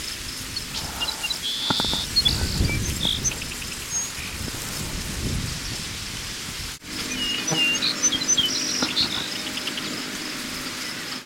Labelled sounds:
Song Sparrow (Melospiza melodia)
- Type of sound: song
- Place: Little Egg Harbor Township (near Galloway), Ocean County, New Jersey, United States
- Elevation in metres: 1
- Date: 2021-06-16 07:00